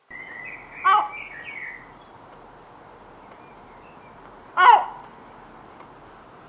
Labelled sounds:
Yellow-legged Gull (Larus michahellis)
- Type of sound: flight call, nocturnal flight call
- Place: Rochefort, Charente-Maritime, Nouvelle-Aquitaine, France
- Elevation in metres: 0
- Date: 2019-05-08 05:30
- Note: Nocturnal Migration, Night Flight Call